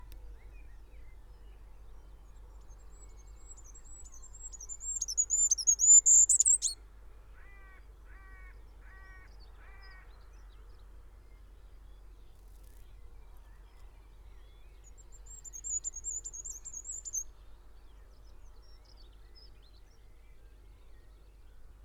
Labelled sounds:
Goldcrest (Regulus regulus)
- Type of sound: call, song
- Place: Ryedale District (near Helperthorpe), North Yorkshire, England, United Kingdom
- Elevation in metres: 80
- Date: 2015-04-06 05:53
- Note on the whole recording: Goldcrest song ... not filtered ... parabolic ... background noise